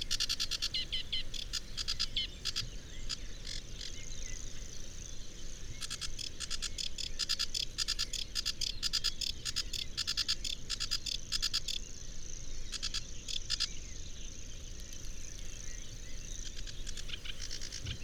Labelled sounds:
Sedge Warbler (Acrocephalus schoenobaenus)
- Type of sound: song